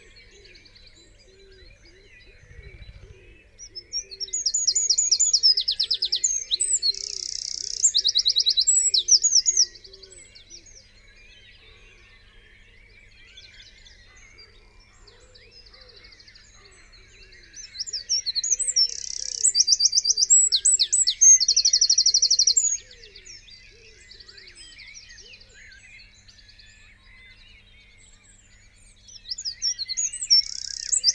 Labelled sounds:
Eurasian Wren (Troglodytes troglodytes)
- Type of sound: song